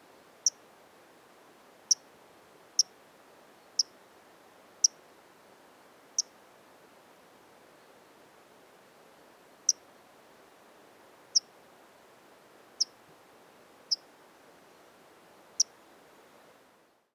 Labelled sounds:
Yellowhammer (Emberiza citrinella)
- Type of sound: call